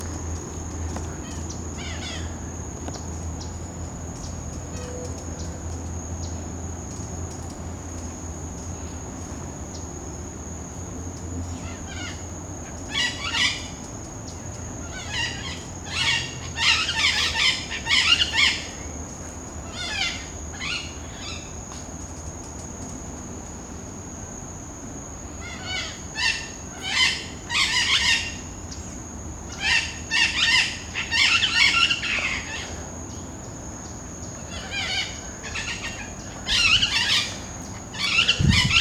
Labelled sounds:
White-fronted Amazon (Amazona albifrons)
- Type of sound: song
- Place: Ciudad Merliot, Antiguo Cuscatlán, La Libertad, El Salvador
- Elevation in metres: 850
- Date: 2015-09-29 04:00